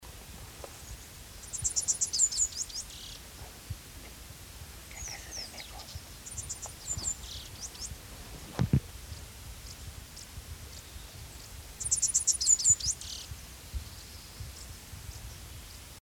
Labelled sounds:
Rusty Flowerpiercer (Diglossa sittoides)
- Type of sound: song
- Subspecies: sittoides
- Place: Salta: Finca El Candado, Argentina
- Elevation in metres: 2950
- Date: 2012-11-11 12:40